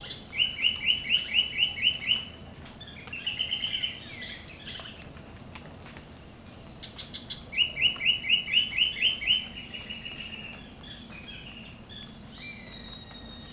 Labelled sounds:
Trilling Gnatwren (Ramphocaenus melanurus)
- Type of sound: song
- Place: Rio Claro, Antioquia, Colombia
- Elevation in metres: 400
- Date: 2022-03-28 07:00